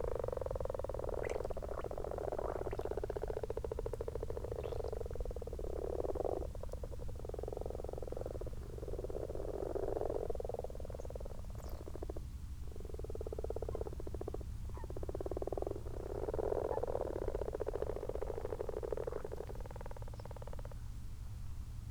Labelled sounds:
Common Frog (Rana temporaria)
- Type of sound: advertisement call